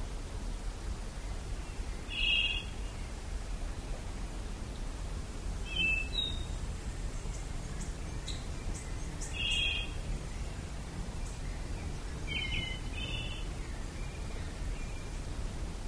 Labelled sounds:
Plumbeous Tyrant (Knipolegus cabanisi)
- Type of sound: song